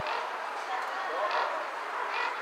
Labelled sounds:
Northern Raven (Corvus corax)
- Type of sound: call
- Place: Berlin-Kreuzberg, Germany
- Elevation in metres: 40
- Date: 2023-08-30 11:00